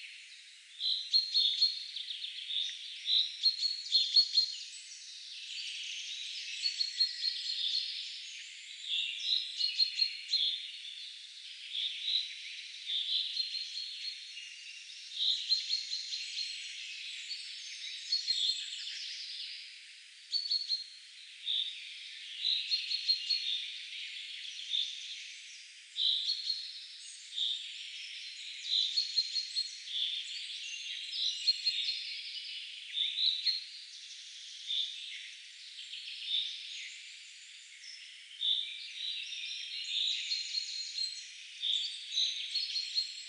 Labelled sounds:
Common Chaffinch (Fringilla coelebs)